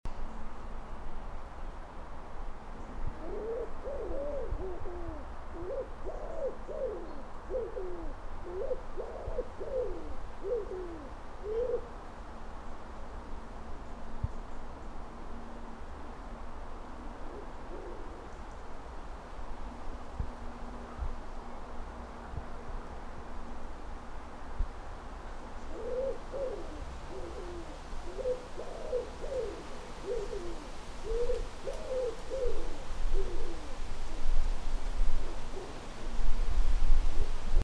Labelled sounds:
Common Wood Pigeon (Columba palumbus)
- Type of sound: call
- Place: Withdean Park, Brighton [UK], United Kingdom
- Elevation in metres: 50
- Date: 2010-08-14 07:00